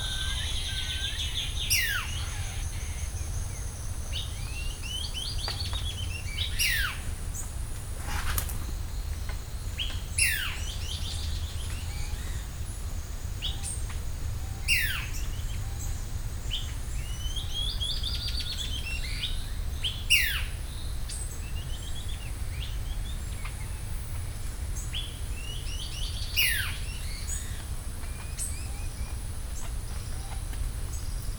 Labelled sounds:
Cocoa Woodcreeper (Xiphorhynchus susurrans)
- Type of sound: song